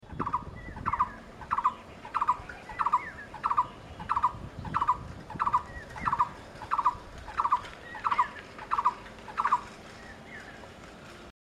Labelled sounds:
Blue-throated Barbet (Psilopogon asiaticus)
- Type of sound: song
- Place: Durgapur, Bardhaman, West Bengal, India
- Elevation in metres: 80
- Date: 2014-06-09 11:34
- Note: Equipment: Canon Powershot SX150IS